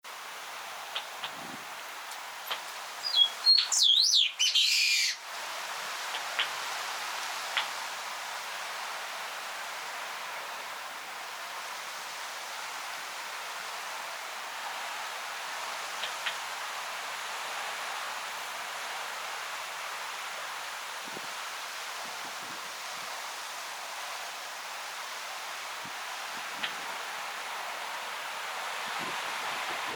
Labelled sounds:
Long-tailed Meadowlark (Leistes loyca)
- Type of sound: song
- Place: Estacion Biologica Juan Mazar Barnett, Lago Buenos Aires, Santa Cruz, Argentina
- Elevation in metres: 700
- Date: 2018-02-15 13:00
- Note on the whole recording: About 10ft away, singing and pecking at his reflection in a truck windshield